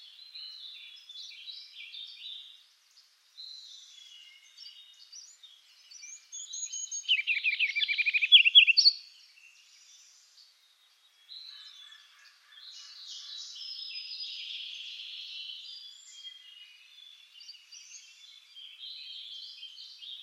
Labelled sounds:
Ruby-crowned Kinglet (Corthylio calendula)
- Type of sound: song